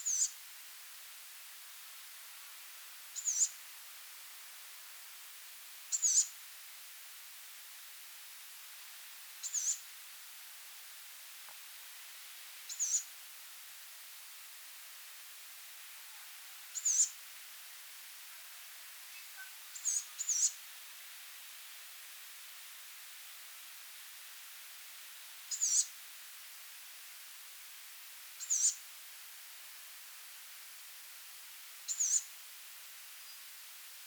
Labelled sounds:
Tawny Owl (Strix aluco)